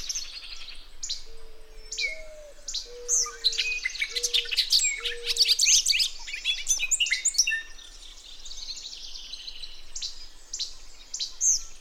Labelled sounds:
Mourning Dove (Zenaida macroura)
- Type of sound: song